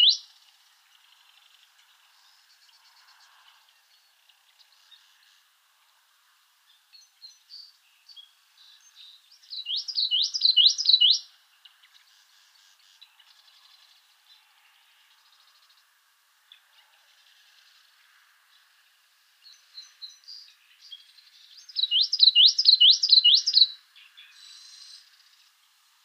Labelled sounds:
Common Yellowthroat (Geothlypis trichas)
- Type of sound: song